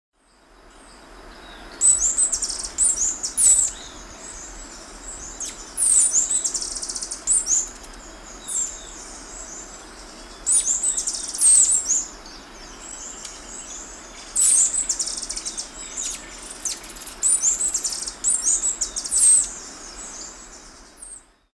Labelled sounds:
Andean Emerald (Uranomitra franciae)
- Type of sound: song, calls
- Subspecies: viridiceps
- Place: Pichincha: 1-4 km SSW of Tandayapa, Ecuador
- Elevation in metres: 1900